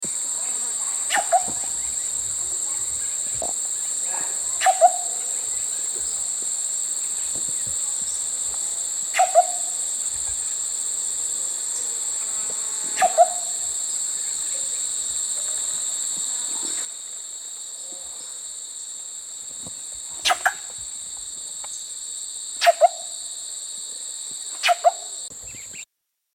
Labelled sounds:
Philippine Coucal (Centropus viridis)
- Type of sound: call
- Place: Polillo, Polillo Island, Quezon Province, Luzon, Philippines
- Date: 2001-01-08
- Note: alarm calls?